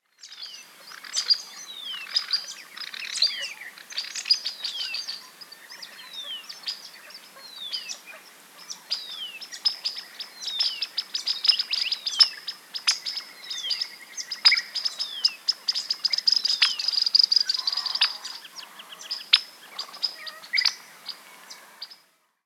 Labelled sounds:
Black-fronted Dotterel (Elseyornis melanops)
- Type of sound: call
- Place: Tibooburra, New South Wales, Australia
- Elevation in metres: 180
- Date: 2016-09-06 06:30